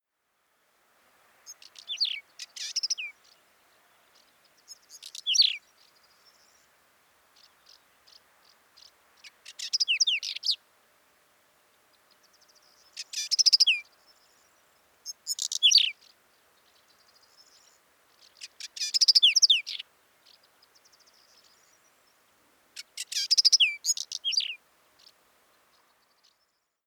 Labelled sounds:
Whinchat (Saxicola rubetra)
- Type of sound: song
- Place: Tychy, Tychy, śląskie, Poland
- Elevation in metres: 280
- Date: 2020-05-14 19:26
- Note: Fields at the edge of the town, high pass filter 1500 Hz 6 dB, ZOOM H1n